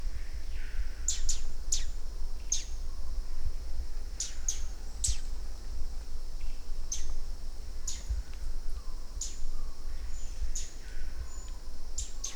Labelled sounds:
Wedge-billed Woodcreeper (Glyphorynchus spirurus)
- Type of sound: call
- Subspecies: paraensis
- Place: Reserva Biologica do Gurupi, Brazil
- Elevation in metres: 190
- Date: 2013-07-14 11:30
- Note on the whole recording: Two individuals calling from the base of a large tree in terra firme forest